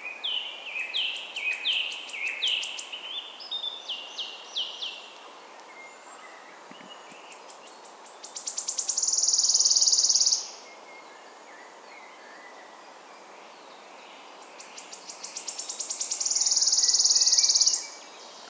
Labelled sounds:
Wood Warbler (Phylloscopus sibilatrix)
- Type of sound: song